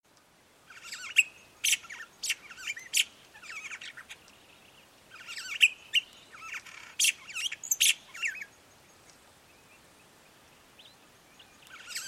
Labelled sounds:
Cape Starling (Lamprotornis nitens)
- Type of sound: song
- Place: Grahamstown, Western District, Eastern Cape, South Africa
- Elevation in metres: 420
- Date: 2016-10-30 09:30
- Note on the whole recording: Bird recorded while singing from a small tree on the edge of farmlands